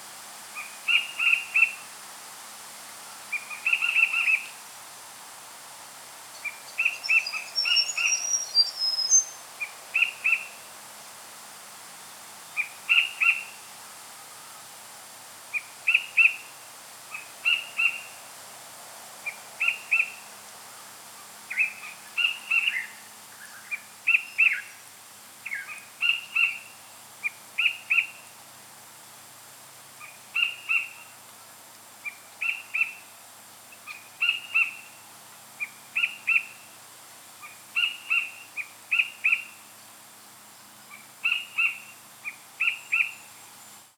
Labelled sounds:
Torresian Kingfisher (Todiramphus sordidus)
- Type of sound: call